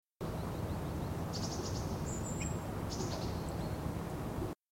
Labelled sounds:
Ferruginous Duck (Aythya nyroca)
- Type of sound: call
- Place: Rhine delta, Vorarlberg, Austria
- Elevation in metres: 395
- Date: 2011-10-03 8:45
- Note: Called several times. Recording includes one quite subdued, short 'byuck'-call, directly after Goldcrest´s call, at ~sec 2.5. Adult female. High-pass-filtered accidentally